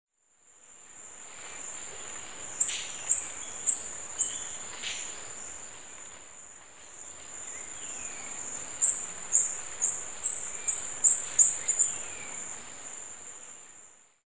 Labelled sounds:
Double-banded Greytail (Xenerpestes minlosi)
- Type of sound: call, calls
- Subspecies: umbraticus
- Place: Pichincha: 9.5 km NW of Pedro Vicente Maldonado, Ecuador
- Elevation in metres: 410